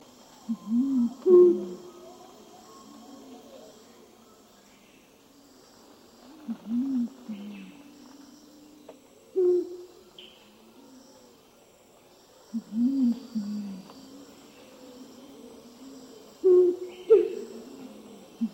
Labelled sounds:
Ivory-billed Coucal (Centropus menbeki)
- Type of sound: song
- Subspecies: menbeki
- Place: Waropen Atas, Papua, Indonesia
- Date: 2007-05-04 07:12